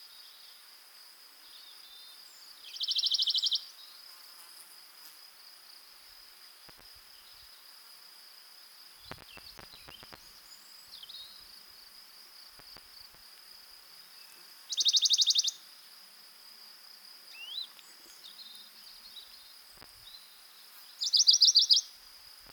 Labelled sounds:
Western Bonelli's Warbler (Phylloscopus bonelli)